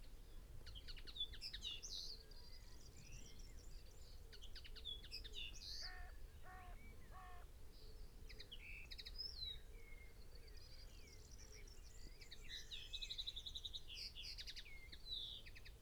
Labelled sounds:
Common Linnet (Linaria cannabina)